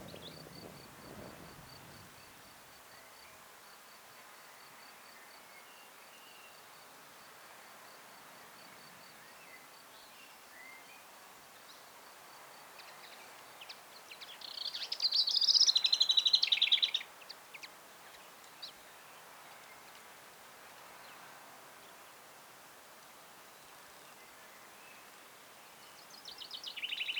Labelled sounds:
Lesser Whitethroat (Curruca curruca)
- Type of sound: song